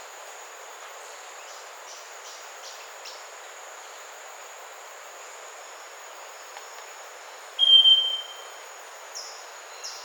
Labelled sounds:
Southern Nightingale-Wren (Microcerculus marginatus)
- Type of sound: song